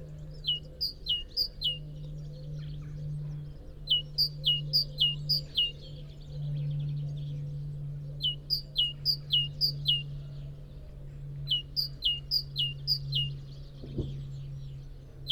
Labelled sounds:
Great Tit (Parus major)
- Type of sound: call